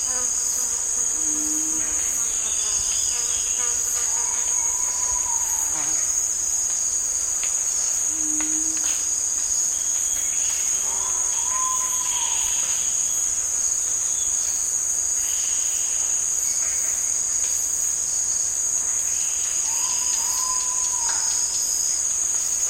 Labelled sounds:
Goliath Coucal (Centropus goliath)
- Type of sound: call, song
- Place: Weda, Central Halmahera, North Maluku, Indonesia
- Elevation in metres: 200
- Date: 2013-09-16 08:30